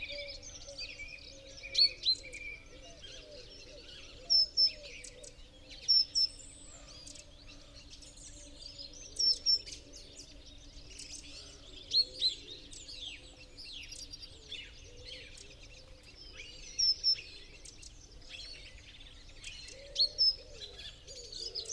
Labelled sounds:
Great Tit (Parus major)
- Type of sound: call